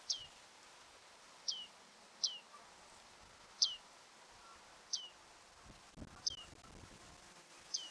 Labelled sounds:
Bearded Reedling (Panurus biarmicus)
- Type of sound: call, flight call
- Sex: male
- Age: adult
- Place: Lelystad, Lelystad, Flevoland, Netherlands
- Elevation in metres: 0
- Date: 2023-07-06 14:13